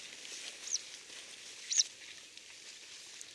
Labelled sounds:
Citrine Wagtail (Motacilla citreola)
- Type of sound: flight call
- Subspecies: citreola
- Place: Altanteel, Zereg, Khovd, Mongolia
- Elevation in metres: 1100
- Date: 2022-09-02 09:30